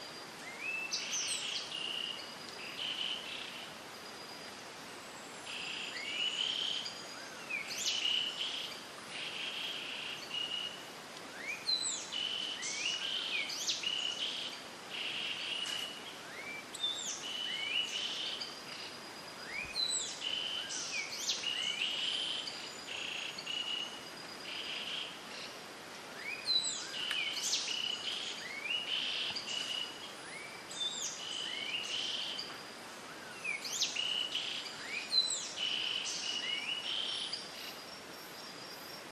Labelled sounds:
Bronze-green Euphonia (Euphonia mesochrysa)
- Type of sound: song